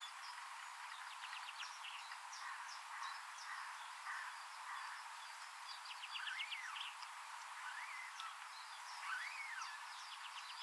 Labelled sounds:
Eurasian Jay (Garrulus glandarius)
- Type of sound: call
- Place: Neuburg-Schrobenhausen (near Neuburg), Oberbayern, Bayern, Germany
- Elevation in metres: 380
- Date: 2015-03-25 08:00
- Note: "element of subsong" --- by the rim of mixed forest in an 'snag-tree area'-- sound was trapped! ..."Vielen Dank an Maximilian R.!! -der meinen recorder Vorort Brachte"